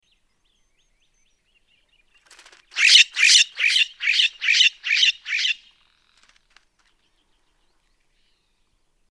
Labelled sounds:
Woodhouse's Scrub Jay (Aphelocoma woodhouseii)
- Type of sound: call
- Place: Tommy's Draw, Rio Blanco Co., Colorado, United States
- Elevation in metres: 2050
- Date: 2012-05-13 07:30
- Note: natural vocalization; calls in flight from one of a small group of this species